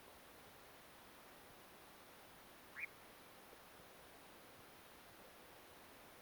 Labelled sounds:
European Nightjar (Caprimulgus europaeus)
- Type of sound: call, flight call
- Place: Gmina Trzebinia (near Trzebinia), Chrzanów County, Lesser Poland Voivodeship, Poland
- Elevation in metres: 320
- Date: 2022-05-07 21:30